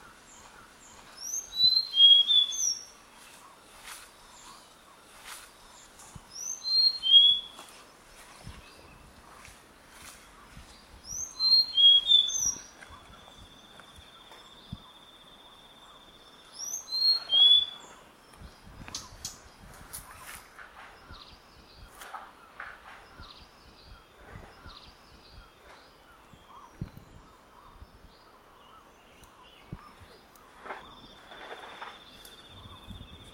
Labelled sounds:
Large Blue Flycatcher (Cyornis magnirostris)
- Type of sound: song
- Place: Between Udayak Pass & Hayuliang, Arunachal Pradesh, India
- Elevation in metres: 950
- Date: 2015-05-02 10:30
- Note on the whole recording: Three birds singing from their territories. In hillside bamboo stand. Variable song. Mostly chip/chik sounds in this cut